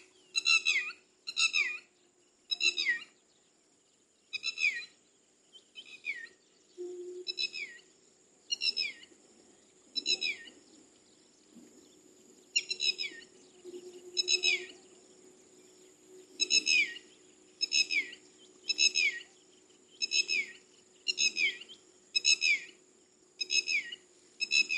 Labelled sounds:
Red-wattled Lapwing (Vanellus indicus)